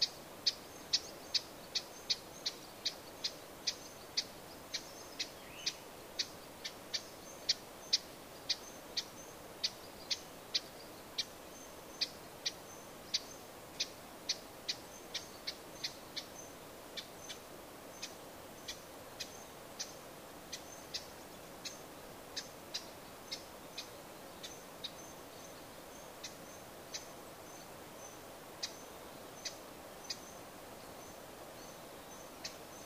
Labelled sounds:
Taiwan Bush Warbler (Locustella alishanensis)
- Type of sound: call